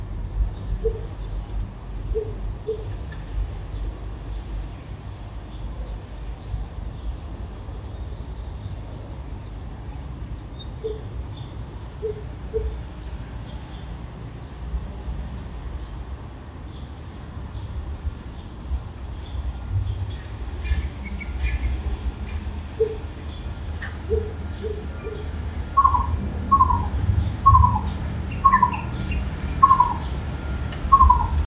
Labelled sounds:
Lesser Coucal (Centropus bengalensis)
- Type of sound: call
- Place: Stapok area of Batu Kawa, Bahagian Kuching, Sarawak, Malaysia
- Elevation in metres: 20
- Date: 2018-12-10 09:44
- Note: Raw recording of a bird hidden in dense undergrowth. Playback was not used until after the recording to which it responded. Same bird as XC445744